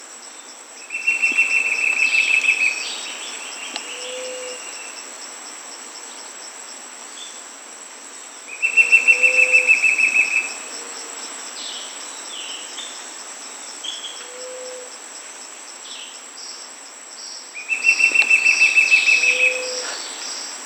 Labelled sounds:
Western Fire-eye (Pyriglena maura)
- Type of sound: song
- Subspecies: pacifica
- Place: Ayampe, Manabi, Ecuador
- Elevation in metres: 220
- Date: 1998-04-12 00:00